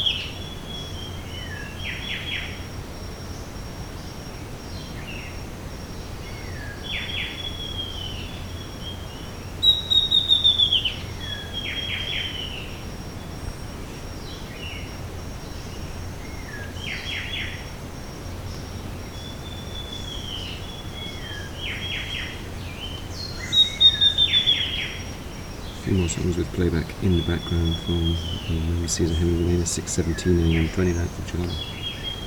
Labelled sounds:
Southern Chestnut-tailed Antbird (Sciaphylax hemimelaena)
- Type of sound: song